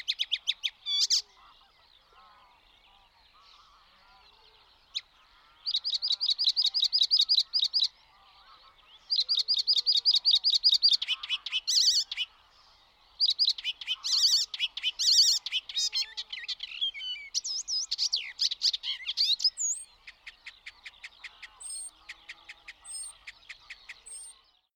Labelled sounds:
Icterine Warbler (Hippolais icterina)
- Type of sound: song